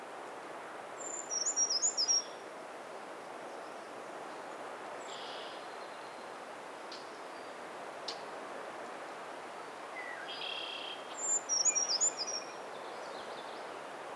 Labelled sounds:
Brown Creeper (Certhia americana)
- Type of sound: song
- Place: Point Pelee National Park (near Wheatley), Essex County, Ontario, Canada
- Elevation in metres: 180
- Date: 2023-05-17 10:00